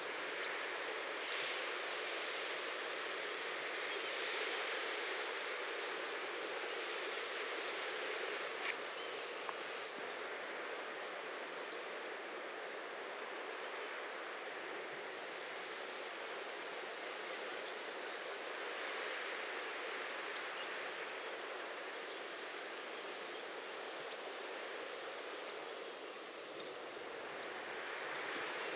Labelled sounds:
Western Yellow Wagtail (Motacilla flava)
- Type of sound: flight call, metallic call, short call
- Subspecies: flavissima
- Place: Île-de-Sein, Finistère, Bretagne, France
- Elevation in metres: 0
- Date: 2020-09-10 08:00